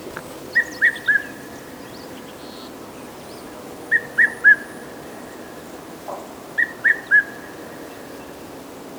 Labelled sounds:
Red-chested Cuckoo (Cuculus solitarius)
- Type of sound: song
- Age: adult
- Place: ጉለሌ። (near Goro), North Shewa, Oromia, Ethiopia
- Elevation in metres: 2700
- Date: 2023-05-04 08:00